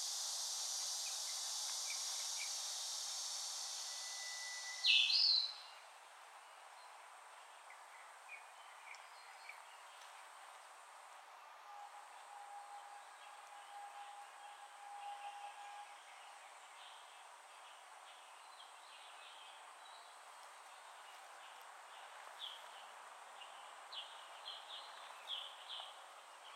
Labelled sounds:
Brown-flanked Bush Warbler (Horornis fortipes)
- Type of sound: song